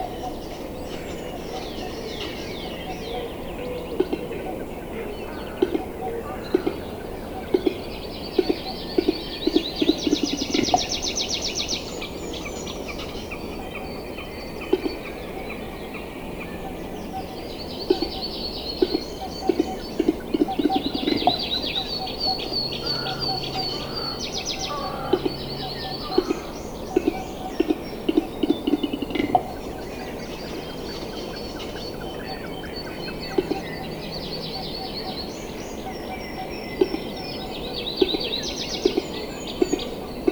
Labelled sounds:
Western Capercaillie (Tetrao urogallus)